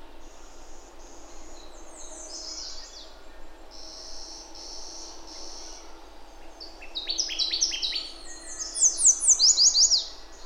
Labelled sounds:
Connecticut Warbler (Oporornis agilis)
- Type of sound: song